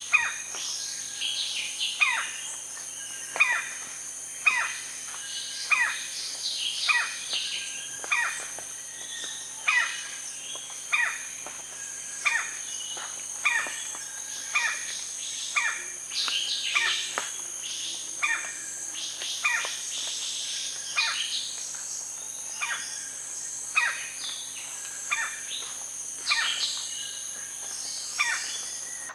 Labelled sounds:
White-bellied Woodpecker (Dryocopus javensis)
- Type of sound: call
- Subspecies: javensis
- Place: Taman Negara National Park, Malaysia
- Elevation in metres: 110
- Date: 1988-02-23 09:00